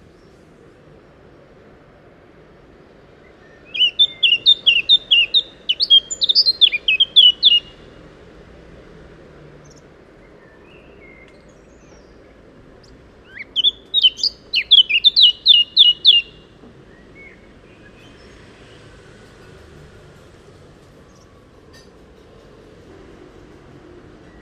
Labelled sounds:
Eurasian Blackcap (Sylvia atricapilla)
- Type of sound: song